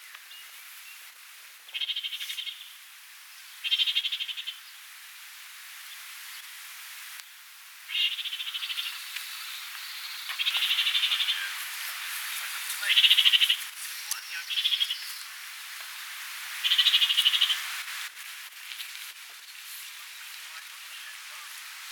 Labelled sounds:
Yellow-crowned Parakeet (Cyanoramphus auriceps)
- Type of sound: call
- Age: adult
- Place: Waimiha, Ruapehu District Council, Manawatu-Wanganui, New Zealand
- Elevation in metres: 440
- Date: 2022-12-02 10:00
- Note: Calls from single individual perched in tree tops along with several others in nearby treees